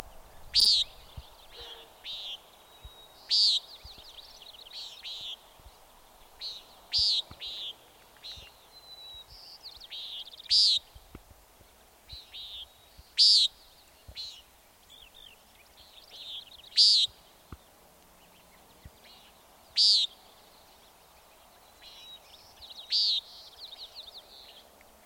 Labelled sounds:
Common Nighthawk (Chordeiles minor)
- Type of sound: flight call
- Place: Quilcene, Jefferson County, Washington, United States
- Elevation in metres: 180
- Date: 2020-07-05 20:27